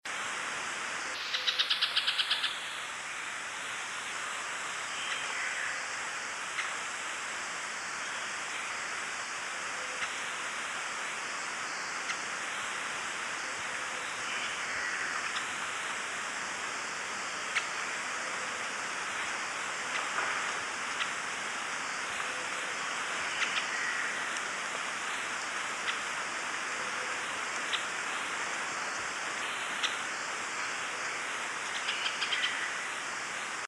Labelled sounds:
Little Woodpecker (Veniliornis passerinus)
- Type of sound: call, subsong
- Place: Igarapé Buritizal, Ilha do Curuá, Arquipélago do Bailique, Macapá, Amapá, Brazil
- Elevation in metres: 20
- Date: 1996-11-15 8:05